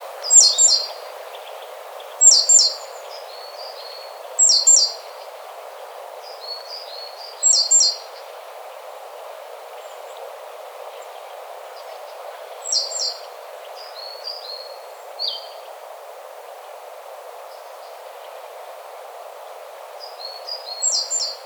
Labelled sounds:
Great Tit (Parus major)
- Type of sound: alarm call
- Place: Augsburg-Siebentischwald-near Siebenbrunn, Germany
- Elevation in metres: 490
- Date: 2013-01-07 09:00
- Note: In mixed forest